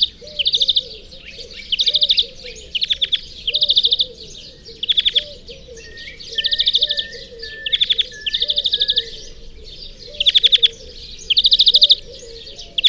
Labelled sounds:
European Greenfinch (Chloris chloris)